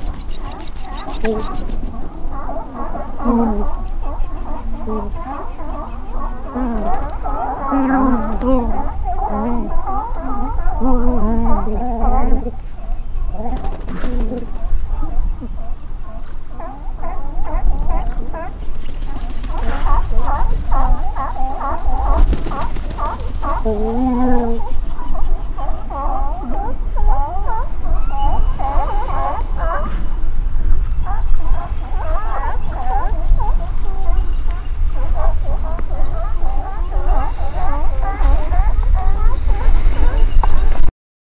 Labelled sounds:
Pelagic Cormorant (Urile pelagicus)
- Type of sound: call